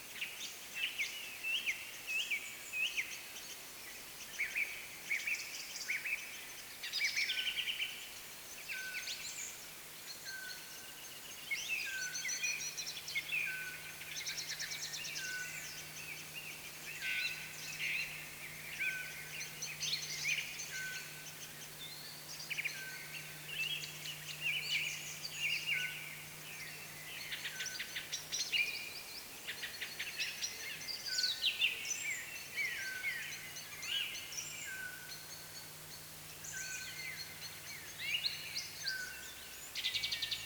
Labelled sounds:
Eurasian Pygmy Owl (Glaucidium passerinum)
- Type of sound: song